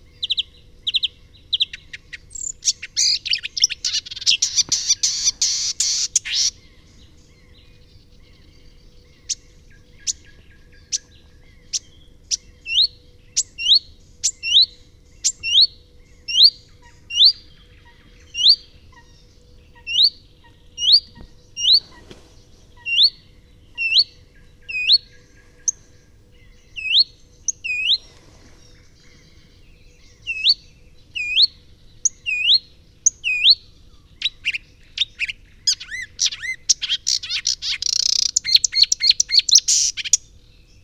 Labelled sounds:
Marsh Warbler (Acrocephalus palustris)
- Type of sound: song